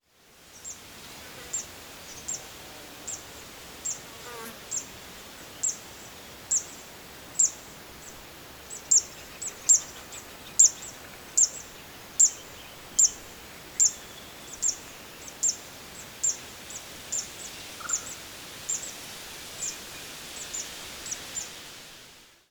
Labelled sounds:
Zitting Cisticola (Cisticola juncidis)
- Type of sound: flight call
- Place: Marjal dels Moros (Sagunt), Valencia, Comunidad Valenciana, Spain
- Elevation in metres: 0
- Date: 2020-06-30 11:09